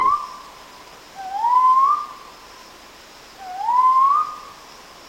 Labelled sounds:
Vietnamese Crested Argus (Rheinardia ocellata)
- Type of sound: song
- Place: Ho Ke Go, Vietnam
- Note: Previously published on AVoCet as AV5578. Certainty: 100%. ID determined by: unseen. GPS: for Ke Go, Threatened Birds of Asia. last two notes of the 4-note call of Crested Argus Recorded June 14-19, 1994